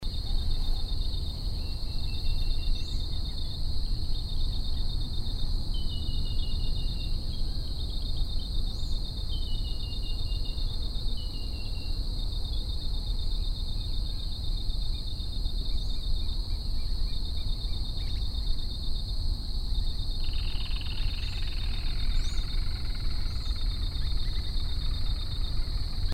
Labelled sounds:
Grey-breasted Crake (Laterallus exilis)
- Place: Várzea FLONA, Brazil
- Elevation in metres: 550
- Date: 2012-05-05 7:20